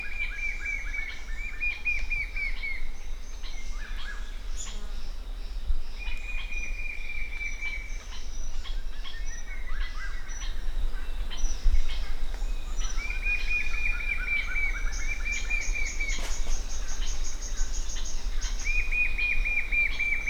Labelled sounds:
White-shouldered Fire-eye (Pyriglena leucoptera)
- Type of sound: song
- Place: Macarani, Bahia, Brazil
- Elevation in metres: 320
- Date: 2016-09-29 10:30